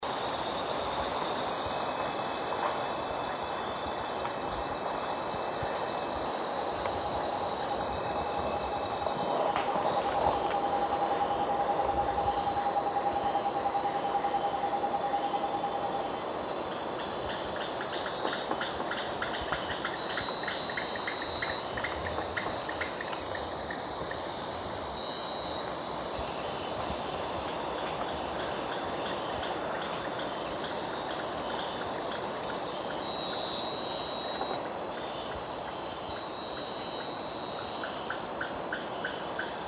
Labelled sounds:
Black-capped Screech Owl (Megascops atricapilla)
- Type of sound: song
- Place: Estação Ecológica de Murici, Murici, Alagoas, Brazil
- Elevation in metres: 580
- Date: 2002-10-09 20:00
- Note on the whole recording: DCB 427-9